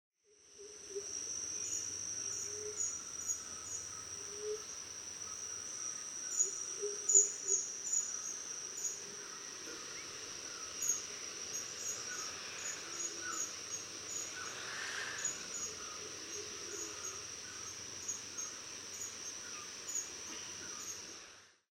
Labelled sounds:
Oriental Dwarf Kingfisher (Ceyx erithaca)
- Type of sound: call
- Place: Kitulgala village area, Sri Lanka
- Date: 2016-03-21 7:00